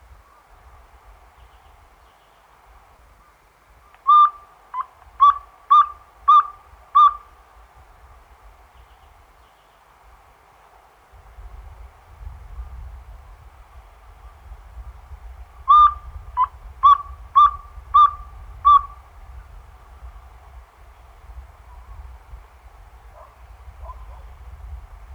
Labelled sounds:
Pale-billed Antpitta (Grallaria carrikeri)
- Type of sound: song